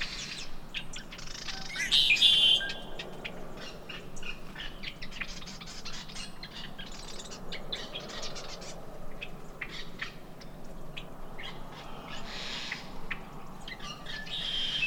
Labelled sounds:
Red-winged Blackbird (Agelaius phoeniceus)